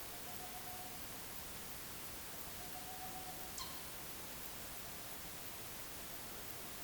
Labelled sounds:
Boreal Owl (Aegolius funereus)
- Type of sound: flight call, "sneezing"
- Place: Nanchez, Jura, Bourgogne-Franche-Comté, France
- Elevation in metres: 1000
- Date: 2021-03-26 23:00